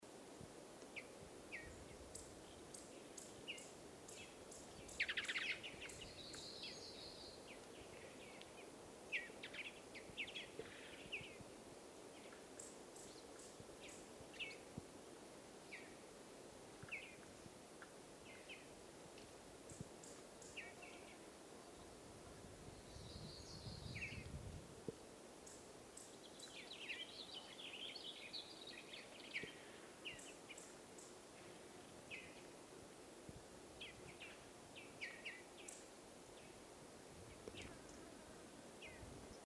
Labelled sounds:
Western Bluebird (Sialia mexicana)
- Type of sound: call
- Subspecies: anabelae
- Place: Observatorio area, Sierra San Pedro Martir, Baja California, Mexico
- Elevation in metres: 2600
- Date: 2006-05-09 15:45
- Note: one brief interaction